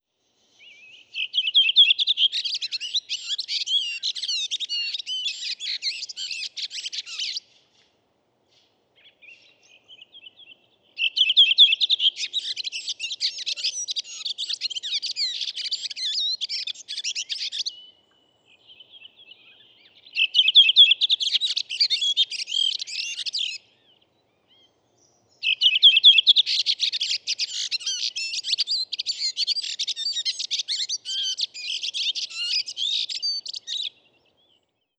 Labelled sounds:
Redwing (Turdus iliacus)
- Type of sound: song
- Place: Innertavle östra, Umeå Municipality, Västerbottens län, Sweden
- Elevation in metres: 20
- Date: 2021-04-22 21:30